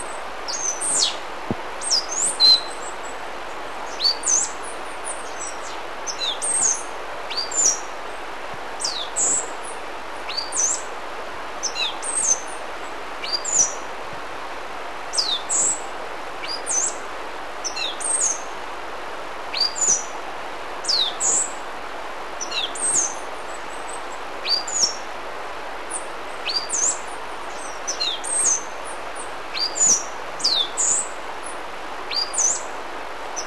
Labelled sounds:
Grey-browed Brushfinch (Arremon assimilis)
- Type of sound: song